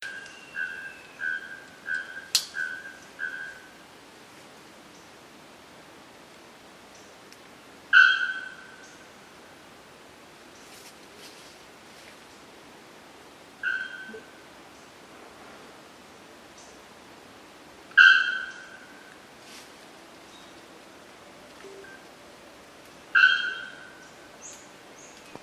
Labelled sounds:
Bare-throated Bellbird (Procnias nudicollis)
- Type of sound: song
- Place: Araquari, Santa Catarina, Brazil
- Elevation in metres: 40
- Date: 2017-09-01 09:00